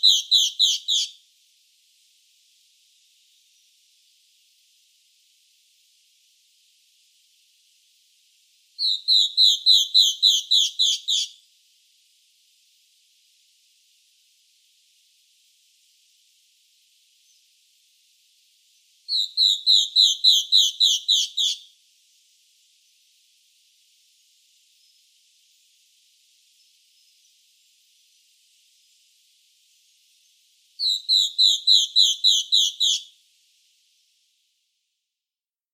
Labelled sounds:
Star-throated Antwren (Rhopias gularis)
- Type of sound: song